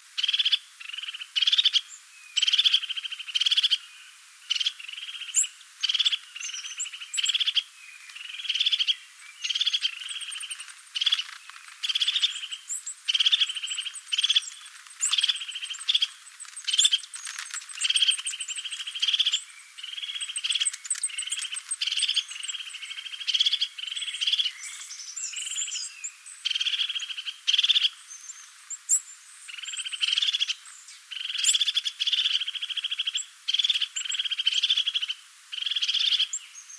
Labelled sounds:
European Crested Tit (Lophophanes cristatus)
- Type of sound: call